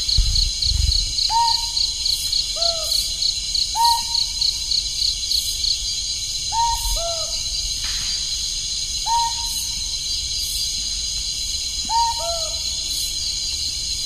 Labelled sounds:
Little Sumba Hawk-Owl (Ninox sumbaensis)
- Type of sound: song